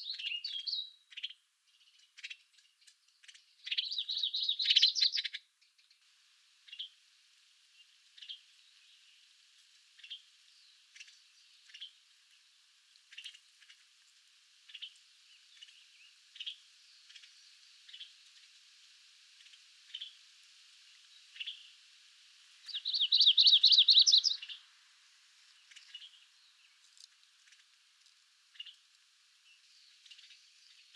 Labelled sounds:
Audubon's Warbler (Setophaga auduboni)
- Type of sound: song